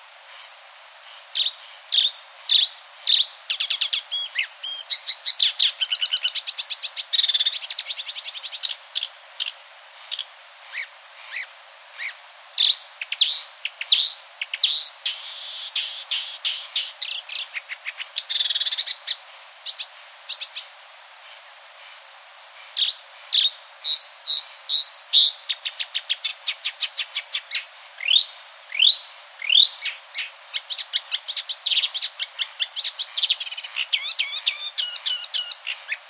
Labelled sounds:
Marsh Warbler (Acrocephalus palustris)